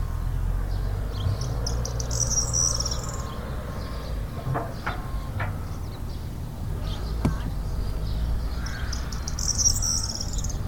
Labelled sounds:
Corn Bunting (Emberiza calandra)
- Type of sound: song
- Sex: male
- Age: adult
- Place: Gollanfield Highland Council, Scotland, United Kingdom
- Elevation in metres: 10
- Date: 2020-06-03 13:00
- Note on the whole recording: 2 birds first observed feeding on grain in the farmyard with the Male singing which then moved to a nearby tree to sing further